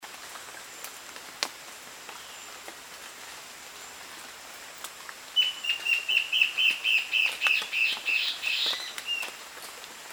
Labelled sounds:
Peruvian Warbling Antbird (Hypocnemis peruviana)
- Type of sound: song
- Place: Caño Lagunilla - Morelia, Caquetá, Colombia
- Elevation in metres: 240
- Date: 2021-01-11 11:00
- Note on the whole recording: Vegetacion adyacente a caño